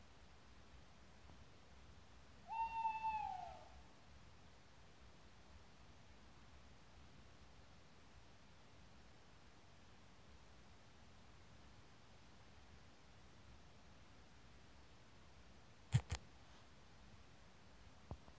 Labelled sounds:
Tawny Owl (Strix aluco)
- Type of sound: song
- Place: Toulouse, Haute-Garonne, Languedoc-Roussillon Midi-Pyrénées, France
- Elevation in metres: 180
- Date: 2016-11-22 22:00
- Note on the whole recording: Recorded with a smartphone and not modified. Bird at the top of a coniferous in the urban park of a residential complex